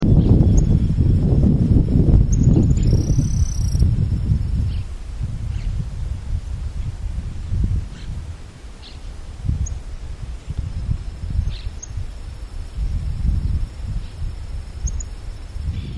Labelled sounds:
Cattle Tyrant (Machetornis rixosa)
- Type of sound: call
- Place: Banhado do Maçarico region, Rio Grande, Rio Grande do Sul, Brazil
- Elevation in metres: 3
- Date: 2011-05-22 16:30